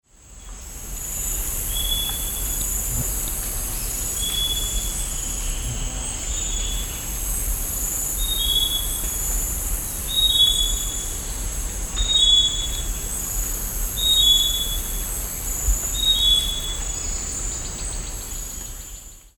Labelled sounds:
Stripe-throated Wren (Cantorchilus leucopogon)
- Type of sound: call
- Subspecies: leucopogon
- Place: Esmeraldas: Playa de Oro, village and vicinity, Río Santiago, Ecuador
- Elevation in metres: 150
- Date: 1997-07-28